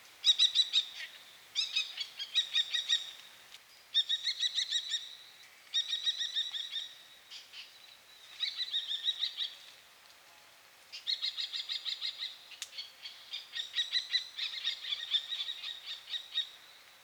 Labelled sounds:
Common Kestrel (Falco tinnunculus)
- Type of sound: alarm call, call
- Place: Chassey, Côte-d'Or, Bourgogne-Franche-Comté, France
- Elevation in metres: 320
- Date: 2023-08-17 07:30
- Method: in the hand